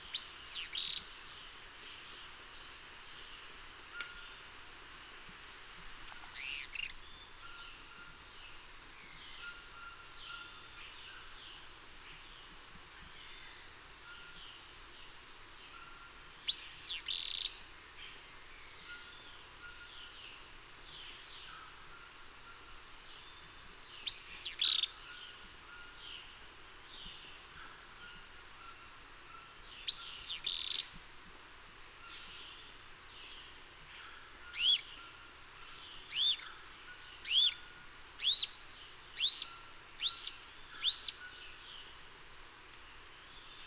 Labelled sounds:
Orange-eyed Flatbill (Tolmomyias traylori)